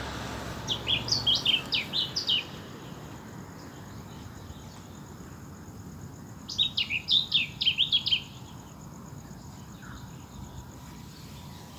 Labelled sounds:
Lemon-bellied Flyrobin (Microeca flavigaster)
- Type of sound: dawn song
- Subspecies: flavigaster
- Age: adult
- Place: Nightcliff, Darwin Municipality, Northern Territory, Australia
- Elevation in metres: 10
- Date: 2022-02-22 06:07
- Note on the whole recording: singing from low mangrove tree; territorial song